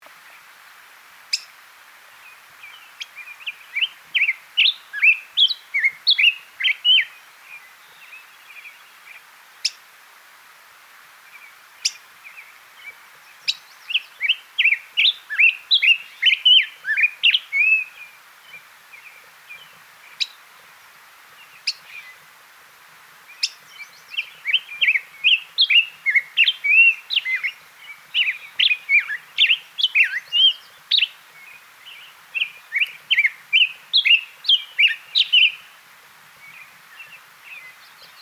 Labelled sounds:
Black-headed Grosbeak (Pheucticus melanocephalus)
- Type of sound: call, dawn song, song
- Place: Cold Creek, Clark County, Nevada, United States
- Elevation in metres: 1800
- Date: 2018-05-09 05:30
- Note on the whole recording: In a riparian corridor surrounded by pinyon-juniper woodland with mixed shrub community, about 30ft away